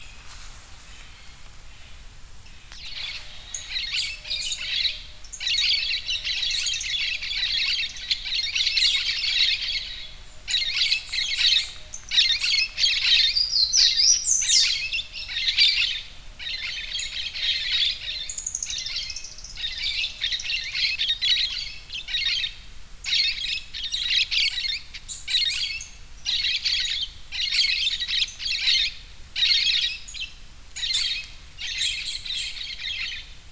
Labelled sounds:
Pileated Parrot (Pionopsitta pileata)
- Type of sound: call
- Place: Sao Francisco de Paula, Rio Grande do Sul, Brazil
- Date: 2005-08-05 08:30
- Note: ID certainty 90%. (Archiv. tape 380 side B track 23 seq. A)